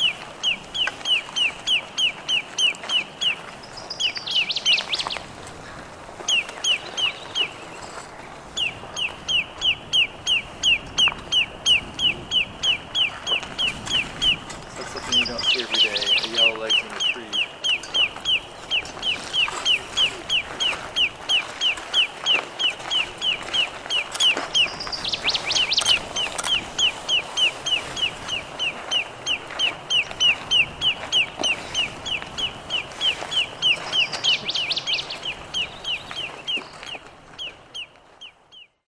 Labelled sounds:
Lesser Yellowlegs (Tringa flavipes)
- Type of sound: song